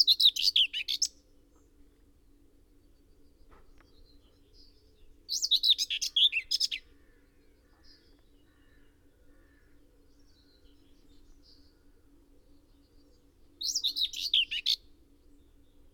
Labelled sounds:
Common Whitethroat (Curruca communis)
- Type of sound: song